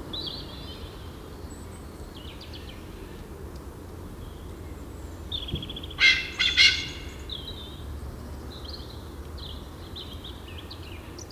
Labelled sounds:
Lady Amherst's Pheasant (Chrysolophus amherstiae)
- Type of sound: call